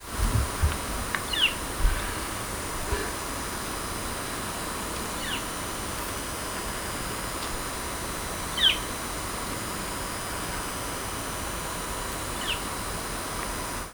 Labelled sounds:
Northern Flicker (Colaptes auratus)
- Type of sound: call
- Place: Angel Falls Trail, Yosemite National Park, California, United States
- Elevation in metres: 1300
- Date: 2011-04-14 12:00